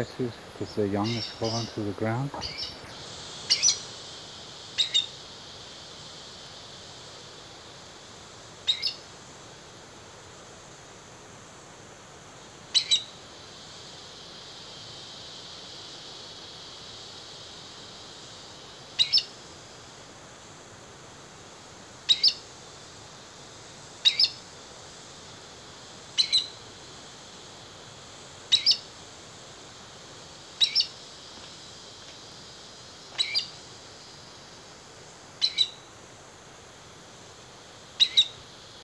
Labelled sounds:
Pale-mandibled Aracari (Pteroglossus erythropygius)
- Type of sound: call